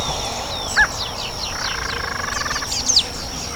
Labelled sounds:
Collared Antshrike (Thamnophilus bernardi)
- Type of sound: call
- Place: Bellavista (near San Agustin), Jaén, Cajamarca, Peru
- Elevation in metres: 750
- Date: 2022-11-19 06:30